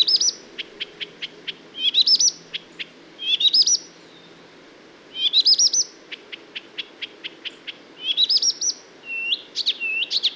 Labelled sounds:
Blyth's Reed Warbler (Acrocephalus dumetorum)
- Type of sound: song